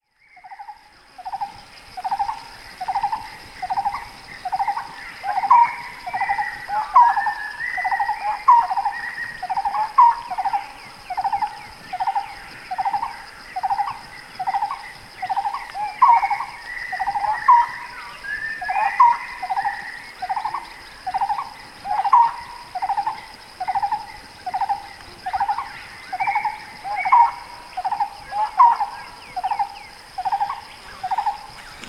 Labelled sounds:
Green-eared Barbet (Psilopogon faiostrictus)
- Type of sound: song
- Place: Song Thai (Maharaj), Thung Yai Naresuan Wildlife Sanctuary, Thailand
- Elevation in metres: 480
- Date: 2015-04-12 17:30
- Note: Lineated and Green-eared barbets vocalising from same area, may have been competing for territory